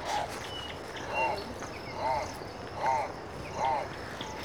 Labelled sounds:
Schalow's Turaco (Tauraco schalowi)
- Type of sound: song
- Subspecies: schalowi
- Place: Victoria Falls, Hwange, Matabeleland North Province, Zimbabwe
- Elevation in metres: 900
- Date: 2022-11-27 06:00